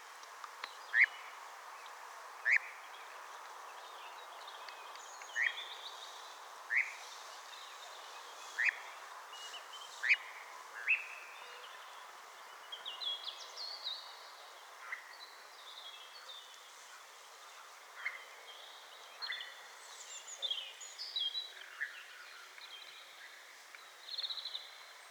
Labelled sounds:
European Nightjar (Caprimulgus europaeus)